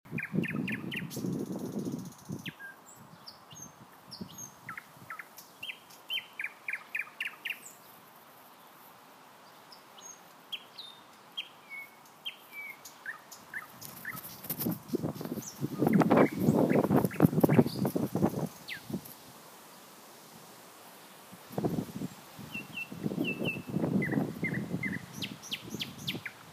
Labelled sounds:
Thrush Nightingale (Luscinia luscinia)
- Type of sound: song
- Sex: male
- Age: adult
- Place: Helsinki, Talinranta, Finland
- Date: 2017-06-07 13:48
- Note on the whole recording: Recording original, not modified in any way. Some small wind and traffic disturbances. Bird was less than 10 meters away in a big bush or a small tree in a park. I was unable to locate the bird although it was so near. Weather was nice warm sunny summer day here in Finland